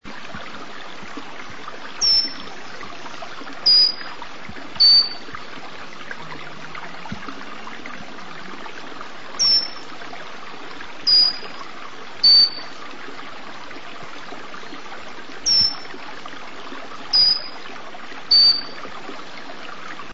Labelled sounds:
Pygmy Cupwing (Pnoepyga pusilla)
- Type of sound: call
- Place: Doi Inthanon, Thailand